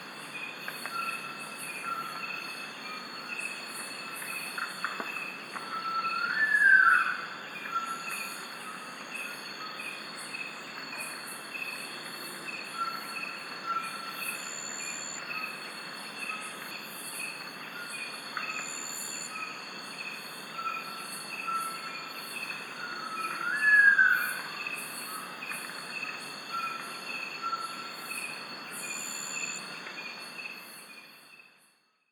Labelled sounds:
Brown Wood Owl (Strix leptogrammica)
- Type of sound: call